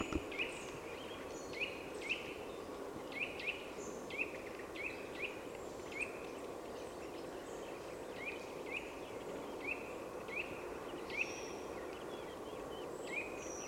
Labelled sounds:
Eurasian Nuthatch (Sitta europaea)
- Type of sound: call
- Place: Ducey, Manche, Normandie, France
- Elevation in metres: 20
- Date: 2022-01-17 14:00